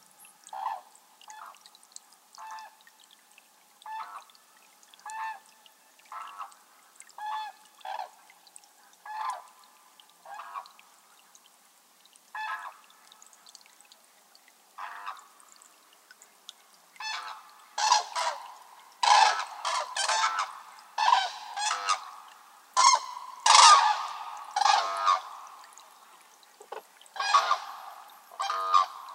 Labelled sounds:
Common Crane (Grus grus)
- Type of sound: flight call